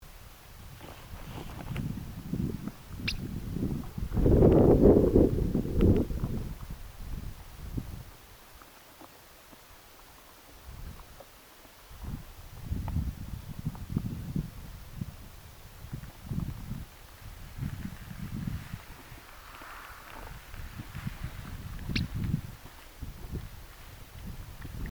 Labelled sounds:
Two-banded Plover (Charadrius falklandicus)
- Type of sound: call
- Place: Meseta Lago Buenos Aires, Santa Cruz, Argentina
- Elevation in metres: 1400
- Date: 2018-02-24 16:30
- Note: About 30ft away on edge of lagoon